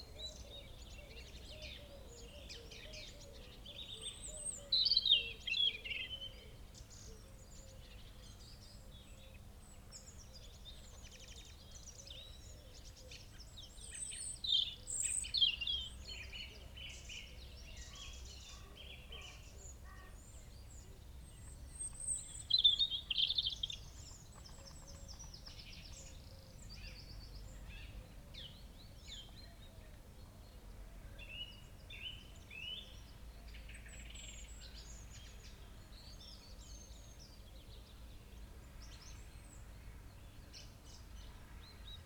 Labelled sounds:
European Robin (Erithacus rubecula)
- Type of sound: song